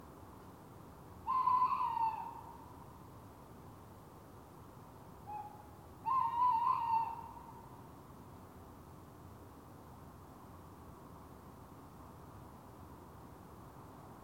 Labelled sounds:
Tawny Owl (Strix aluco)
- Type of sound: song
- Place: Kalmthout, Antwerpen, Vlaanderen, Belgium
- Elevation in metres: 20
- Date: 2020-09-06 08:00